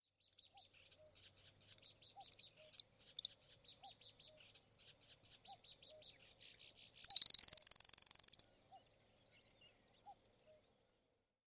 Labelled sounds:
Pallas's Grasshopper Warbler (Helopsaltes certhiola)
- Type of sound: call
- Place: Muraviovka Park, Russian Federation
- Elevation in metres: 120
- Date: 2016-06-05 20:36